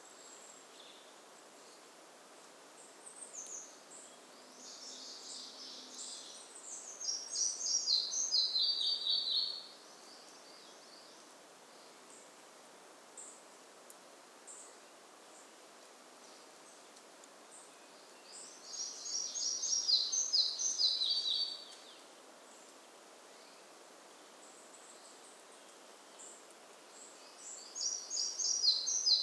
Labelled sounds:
Red-breasted Flycatcher (Ficedula parva)
- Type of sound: song